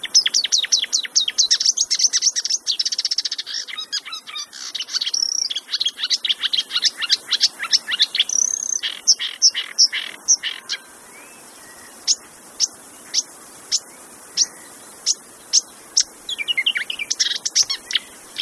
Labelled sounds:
Marsh Warbler (Acrocephalus palustris)
- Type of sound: song